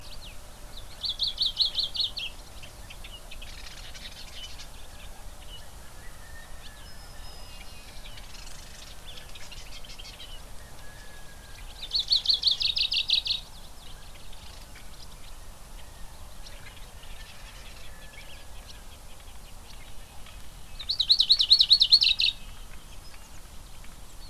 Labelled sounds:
Black-polled Yellowthroat (Geothlypis speciosa)
- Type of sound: song
- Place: Almoloya marshes, México, Mexico
- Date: 2003-04-19 10:00
- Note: ID certainty 100%. (Archiv. tape 169 side B track 36 seq. A)